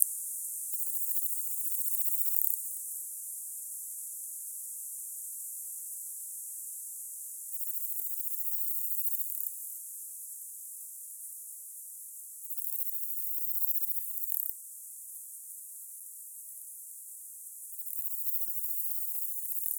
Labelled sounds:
Platycleis affinis
- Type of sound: calling song
- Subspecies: affinis
- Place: Arrondissement de Sartène (near Zonza), Corse-du-Sud, Corsica, France
- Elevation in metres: 60
- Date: 2021-06-29 21:00